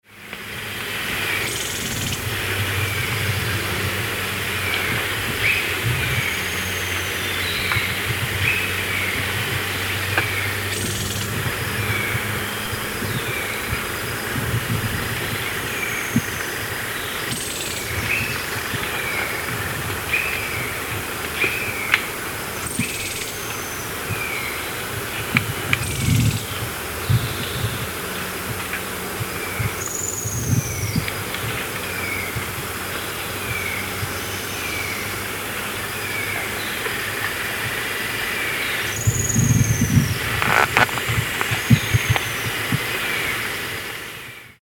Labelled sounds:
Foothill Stipplethroat (Epinecrophylla spodionota)
- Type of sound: call, song
- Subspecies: spodionota
- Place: Napo: km 11.6 Narupa-Loreto road, Ecuador
- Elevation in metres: 1350
- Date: 1995-11-24 09:15